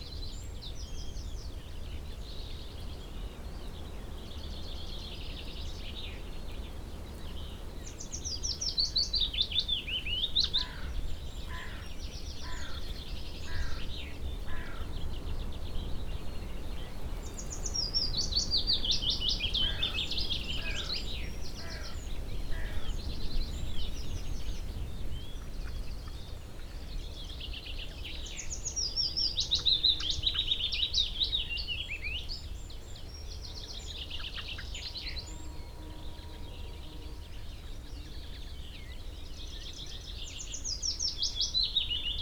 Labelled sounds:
Willow Warbler (Phylloscopus trochilus)
- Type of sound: song